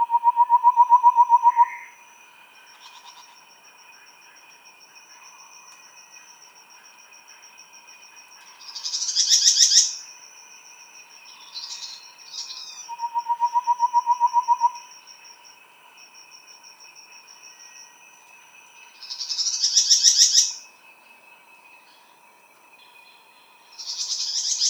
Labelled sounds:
Blue-headed Crested Flycatcher (Trochocercus nitens)